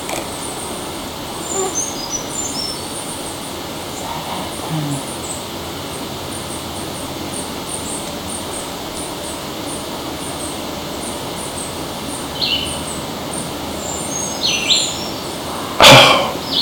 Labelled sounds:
Brown Creeper (Certhia americana)
- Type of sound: song
- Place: Roaring Brook Falls (near Keene Valley), Essex County, New York, United States
- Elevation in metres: 480
- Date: 2017-08-16 11:48
- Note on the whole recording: Two birds singing the same refrain, from mid-canopy along a stream, in mature mixed hardwood/conifer forest. Time stamps 0:01, 0:13, 0:17 (during murmuring) and 0:43. The song of interest is in frequency range 5k to 8k. The recording is unaltered, so it contains murmuring, stream sound, red-eyed vireo, high twittering, road sounds, camera sounds. After a lightly overcast morning, the sky had become clear blue